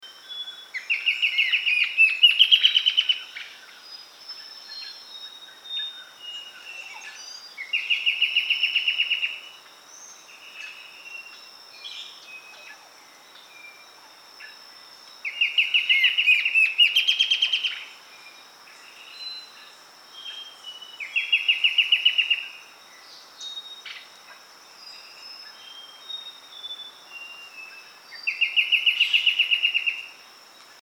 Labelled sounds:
Dusky Antbird (Cercomacroides tyrannina)
- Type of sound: song
- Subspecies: crepera
- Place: Arenal Volcano NP (Peninsula sector), Alajuela, Costa Rica
- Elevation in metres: 600
- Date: 2019-02-02